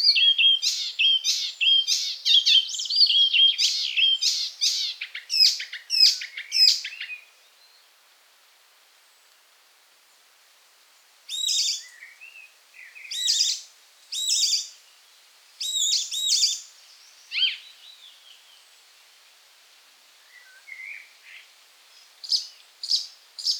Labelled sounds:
Icterine Warbler (Hippolais icterina)